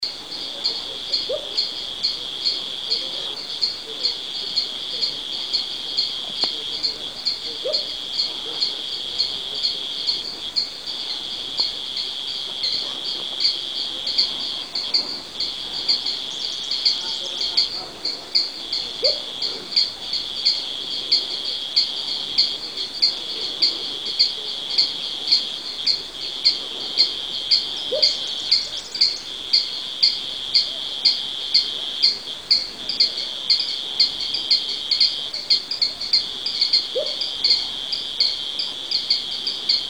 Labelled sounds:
Pitta-like Ground Roller (Atelornis pittoides)
- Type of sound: song
- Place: Vohiparara trail, Ranomafana NP, Fianarantsoa Prov., Madagascar
- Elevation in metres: 1200
- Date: 2007-11-20 10:30
- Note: Lifted from video. Response to playback